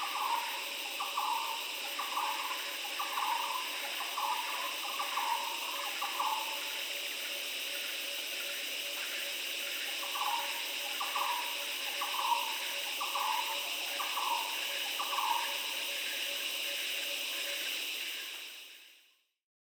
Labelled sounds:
Black-browed Barbet (Psilopogon oorti)
- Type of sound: song